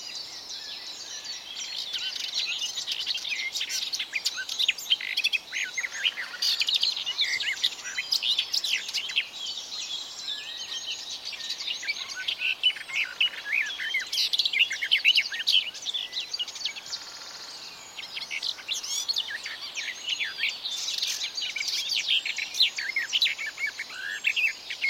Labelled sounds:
Garden Warbler (Sylvia borin)
- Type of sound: song